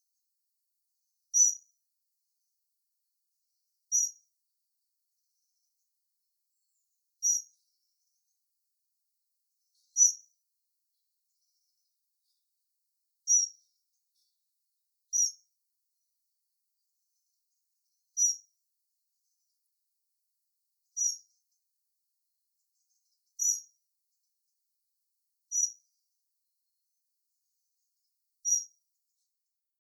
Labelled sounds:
Dunnock (Prunella modularis)
- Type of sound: call